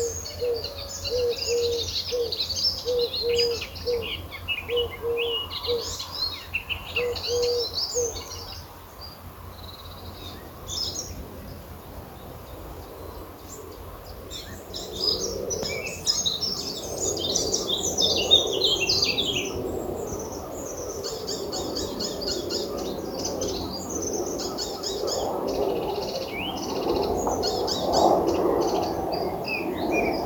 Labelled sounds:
Icterine Warbler (Hippolais icterina)
- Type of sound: song